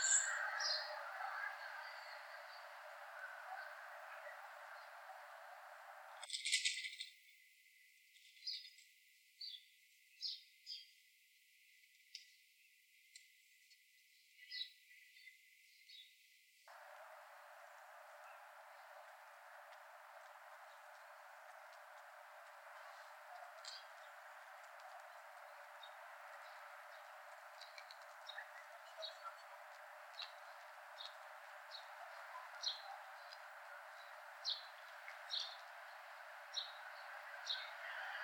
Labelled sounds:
Eurasian Tree Sparrow (Passer montanus)
- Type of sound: song